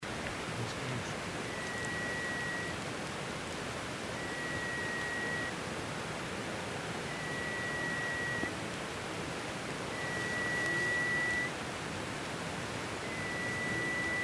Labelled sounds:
Bicolored Antpitta (Grallaria rufocinerea)
- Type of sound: song
- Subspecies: romeroana
- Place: Sucumbíos: 3 km E Santa Bárbara, Ecuador
- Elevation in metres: 2730
- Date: 2012-03-28 14:00